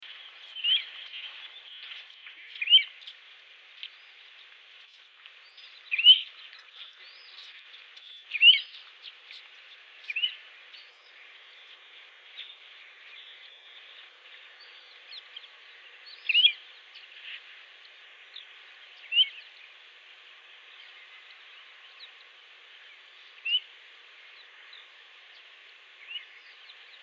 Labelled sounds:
Pacific Golden Plover (Pluvialis fulva)
- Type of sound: flight call
- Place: Agshi Mudflats, North Goa, Goa, India
- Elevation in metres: 0
- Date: 2020-10-04 07:15